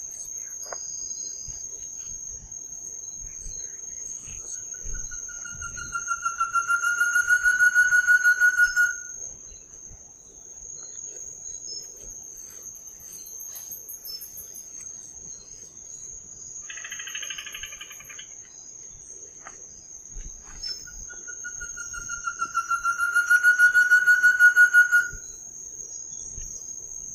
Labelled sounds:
Black-headed Antthrush (Formicarius nigricapillus)
- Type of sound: song